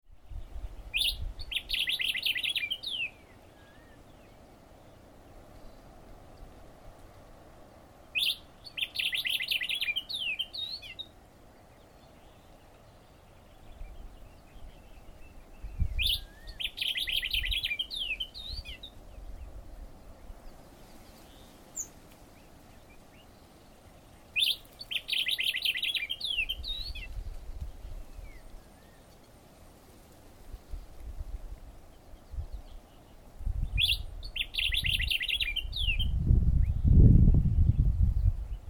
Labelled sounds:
Sombre Greenbul (Andropadus importunus)
- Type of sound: song
- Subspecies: oleaginus
- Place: Bilene, Gaza Province, Mozambique
- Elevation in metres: 20
- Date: 2009-03-15 8:45